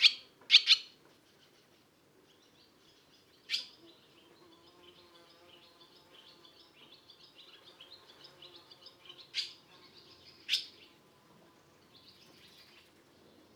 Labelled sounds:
Barn Swallow (Hirundo rustica)